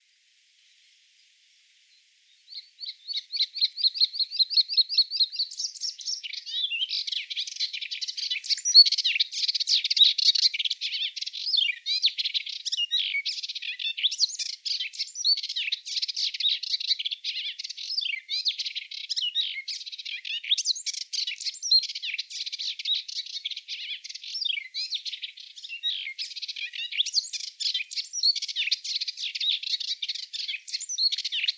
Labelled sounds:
Melodious Warbler (Hippolais polyglotta)
- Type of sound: song
- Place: Lauwersoog, Het Hogeland, Groningen, Netherlands
- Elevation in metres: 0
- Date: 2020-06-20 09:00